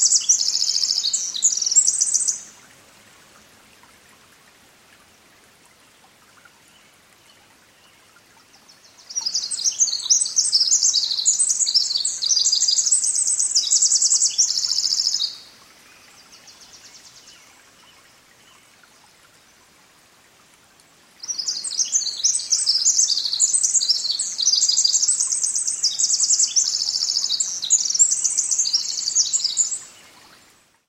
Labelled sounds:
Pacific Wren (Troglodytes pacificus)
- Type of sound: song